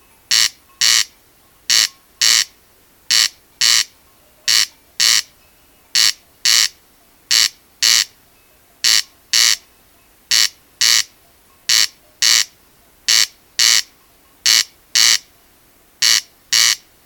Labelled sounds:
Corn Crake (Crex crex)
- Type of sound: song